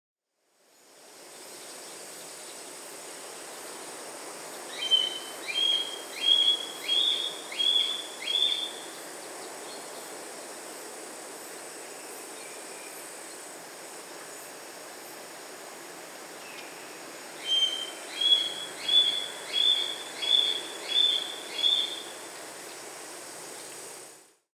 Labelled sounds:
Variable Goshawk (Accipiter hiogaster)
- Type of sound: song
- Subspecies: griseogularis
- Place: Weda, Central Halmahera, North Maluku, Indonesia
- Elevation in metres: 80
- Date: 2019-09-01 10:00